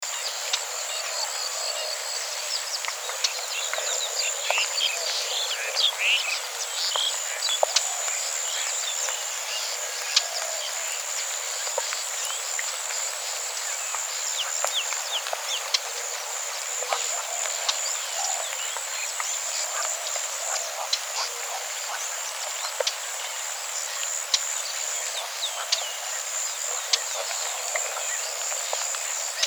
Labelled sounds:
Paddyfield Warbler (Acrocephalus agricola)
- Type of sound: call
- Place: Dibru Saikhowa National Park, Assam, India
- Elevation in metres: 120
- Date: 2013-04-04 15:00
- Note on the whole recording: The warbler is making the harsh "tchak" notes throughout this track